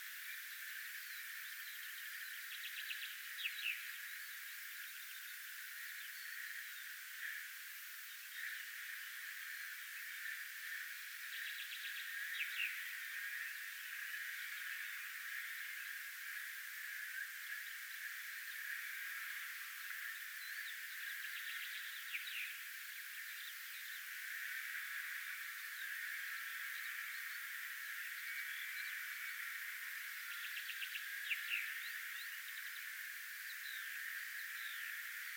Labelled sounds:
Eurasian Skylark (Alauda arvensis)
- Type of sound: flight call